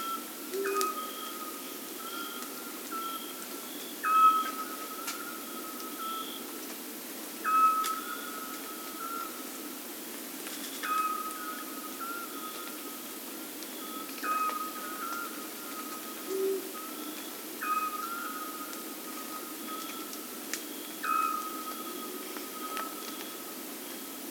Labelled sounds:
Eurasian Scops Owl (Otus scops)
- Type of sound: song